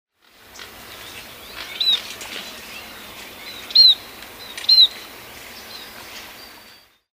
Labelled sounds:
Scaly-breasted Munia (Lonchura punctulata)
- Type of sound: call
- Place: Santee Lakes Recreation Preserve (near Santee), San Diego County, California, United States
- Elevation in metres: 100
- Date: 2018-10-27 08:14